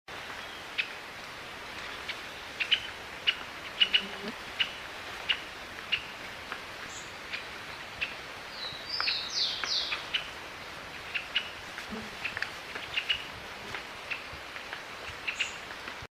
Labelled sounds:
White-collared Foliage-gleaner (Anabazenops fuscus)
- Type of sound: call
- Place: Taquaril - Petrópolis - RJ, Brazil
- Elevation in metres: 1100
- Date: 2007-10-27 08:50